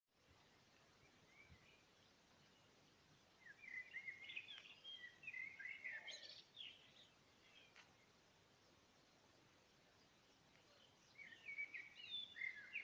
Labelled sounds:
Common Blackbird (Turdus merula)
- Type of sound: song
- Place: Saint-Quay-Portrieux, Côtes-d'Armor, Bretagne, France
- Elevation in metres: 40
- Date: 2017-04-28 18:30